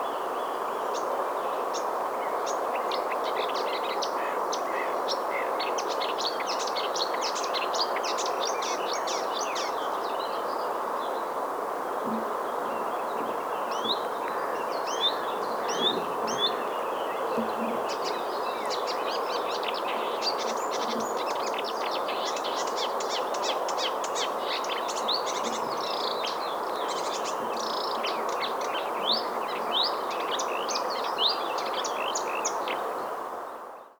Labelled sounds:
Marsh Warbler (Acrocephalus palustris)
- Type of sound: song